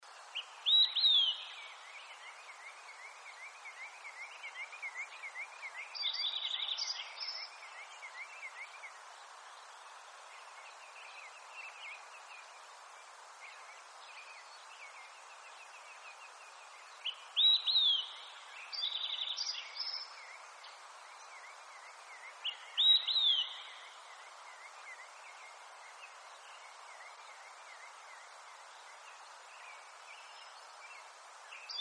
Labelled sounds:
Olive-sided Flycatcher (Contopus cooperi)
- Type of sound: song
- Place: Lower McKinley River, Denali National Park, Alaska, United States
- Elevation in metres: 223
- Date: 2013-06-07 05:28